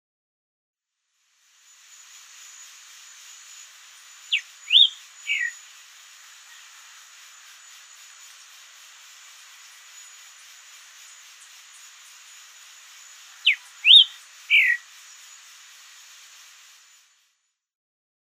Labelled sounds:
Streaked Saltator (Saltator striatipectus)
- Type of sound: song
- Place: Reserva Entreaguas, Coello - Cocora, Ibagué, Tolima, Colombia
- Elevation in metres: 1200
- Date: 2017-07-13 10:44